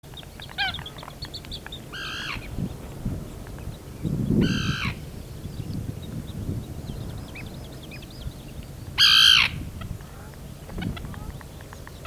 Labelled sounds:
Common Tern (Sterna hirundo)
- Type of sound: flight call
- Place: Kazaly District, Kyzylorda Province, Kazakhstan
- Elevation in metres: 90
- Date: 2014-05-16 06:00